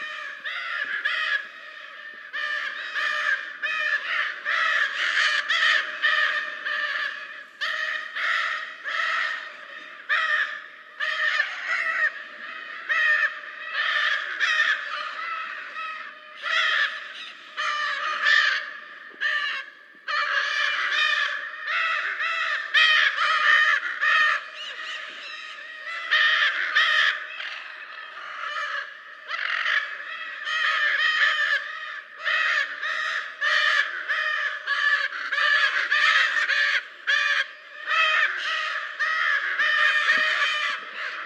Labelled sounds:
Lear's Macaw (Anodorhynchus leari)
- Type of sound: call
- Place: Raso da Catarina Ecological Station, Jeremoabo, Bahia., Brazil
- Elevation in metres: 480
- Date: 2017-03-14 07:30